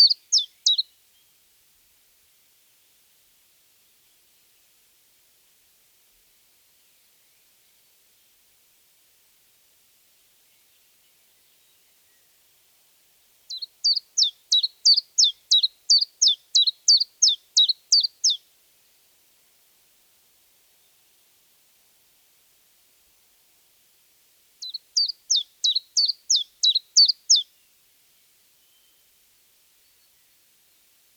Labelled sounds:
Common Chiffchaff (Phylloscopus collybita)
- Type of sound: song